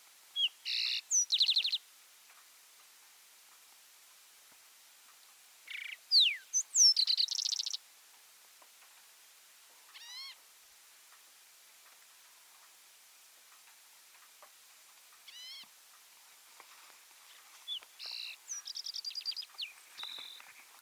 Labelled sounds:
Green-tailed Towhee (Pipilo chlorurus)